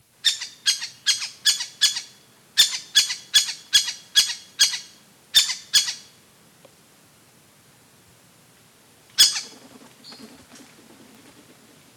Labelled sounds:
Golden-cheeked Woodpecker (Melanerpes chrysogenys)
- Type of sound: call
- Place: Playa de Oro Road, Colima, Mexico
- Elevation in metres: 0
- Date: 2002-03-28 11:00
- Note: ID certainty 100%. (Archiv. tape 143 side B track 12 seq. A)